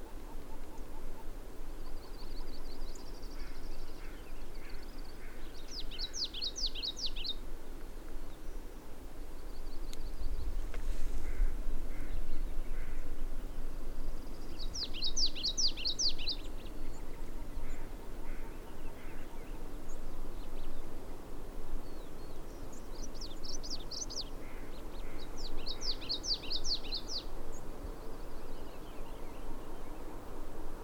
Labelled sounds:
Common Yellowthroat (Geothlypis trichas)
- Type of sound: song